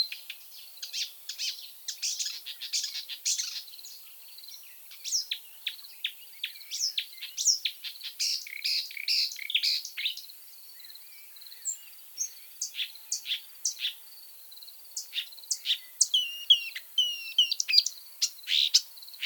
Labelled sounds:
Marsh Warbler (Acrocephalus palustris)
- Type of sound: song